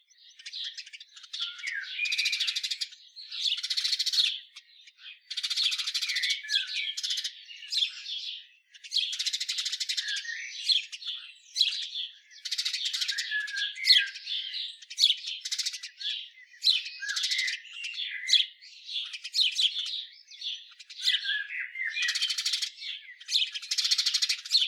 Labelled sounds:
House Sparrow (Passer domesticus)
- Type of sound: song